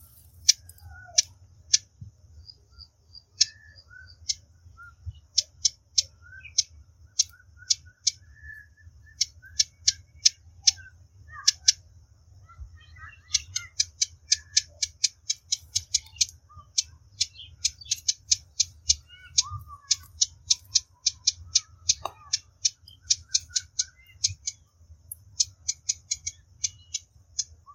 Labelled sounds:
Baikal Bush Warbler (Locustella davidi)
- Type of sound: call
- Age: adult
- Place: Badai, Sodepur, North 24 Parganas, West Bengal, India
- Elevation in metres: 0
- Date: 2021-02-17 16:00